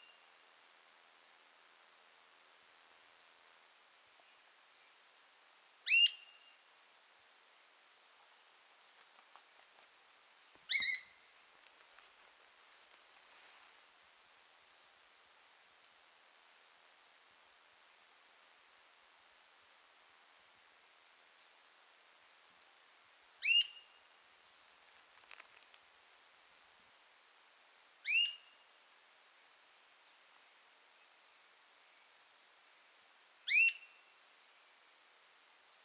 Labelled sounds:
Nutting's Flycatcher (Myiarchus nuttingi)
- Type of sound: call